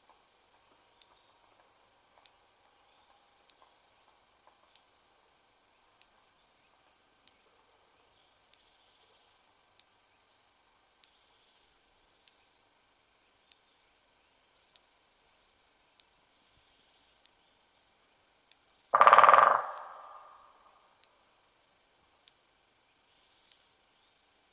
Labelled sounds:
Great Spotted Woodpecker (Dendrocopos major)